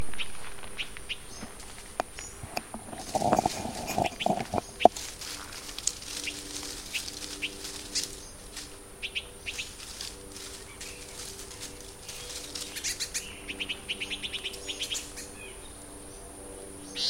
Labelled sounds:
Bewick's Wren (Thryomanes bewickii)
- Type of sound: alarm call, call, song
- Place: Walker Ranch, Placerita Canyon State Park, Los Angeles County, California, United States
- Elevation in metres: 600
- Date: 2015-06-21 09:41
- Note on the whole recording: This is a recording of three Bewick's wrens. During the first 13 seconds, two were fighting in leaf litter, but then they flew to perches nearby and started calling. The third one was calling throughout. This is the first time I've seen two birds of this species struggling with each other on the ground. Recorded in a deep moist canyon with California bay, bigleaf maple, bigcone Douglas-fir, canyon live oak, coast live oak, and California sycamore. Equipment: Olympus LS-10 and a Sennheiser MKE-400 microphone. Modifications to the file: cropped